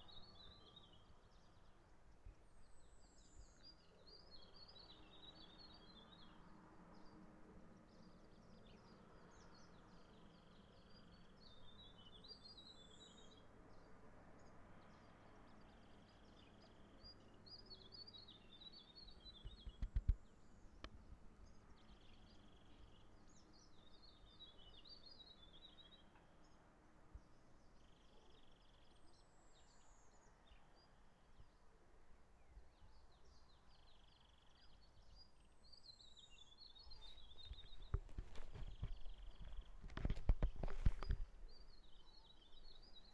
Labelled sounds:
Slaty-backed Flycatcher (Ficedula erithacus)
- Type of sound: song